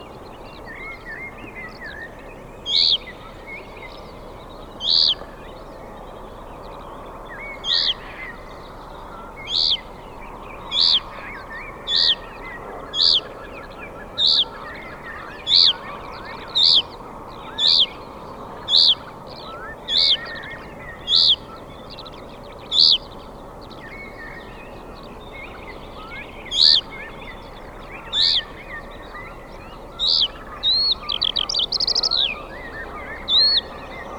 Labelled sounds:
Eurasian Skylark (Alauda arvensis)
- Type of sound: call